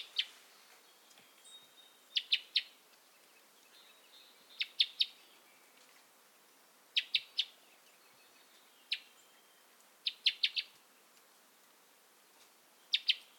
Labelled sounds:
Hermit Thrush (Catharus guttatus)